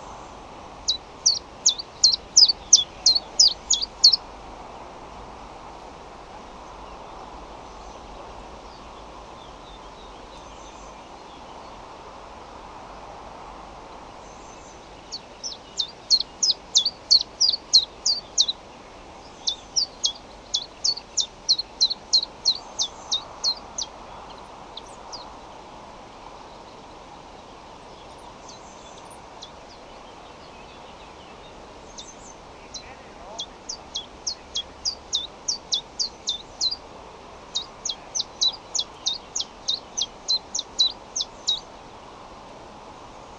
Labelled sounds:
Common Chiffchaff (Phylloscopus collybita)